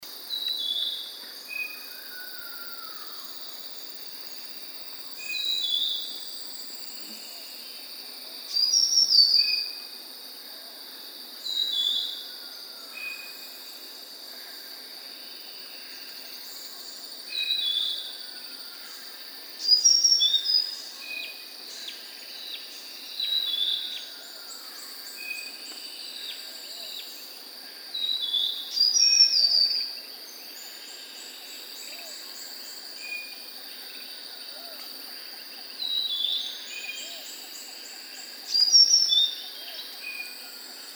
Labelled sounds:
Bornean Black-capped Babbler (Pellorneum capistratoides)
- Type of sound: song
- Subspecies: morrelli
- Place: Bakalalan to Mt Murud trail, Sarawak, Malaysia
- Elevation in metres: 1100
- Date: 2014-04-13 07:25
- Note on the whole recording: Same bird as XC207972